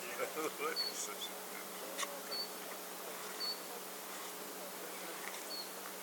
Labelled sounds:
Common Chiffchaff (Phylloscopus collybita)
- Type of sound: call
- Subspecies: tristis
- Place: Kurpark, Heligoland, Schleswig-Holstein, Germany
- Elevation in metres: 0
- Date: 2022-10-30 09:12